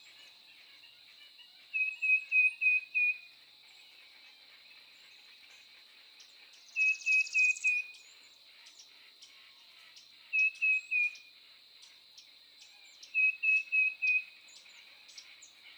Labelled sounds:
Tufted Titmouse (Baeolophus bicolor)
- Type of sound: song